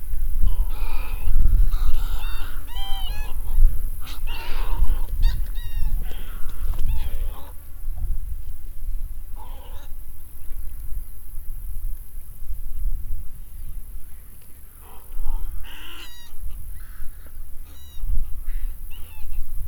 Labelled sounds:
Snowy Egret (Egretta thula)
- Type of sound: call